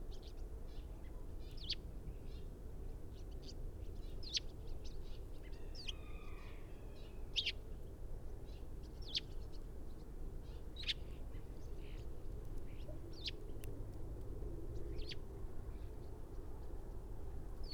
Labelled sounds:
Eurasian Tree Sparrow (Passer montanus)
- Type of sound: call